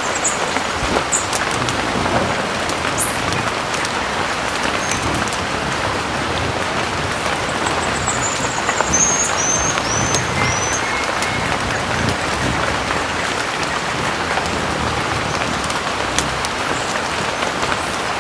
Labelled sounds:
White-tailed Tyrannulet (Mecocerculus poecilocercus)
- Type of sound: song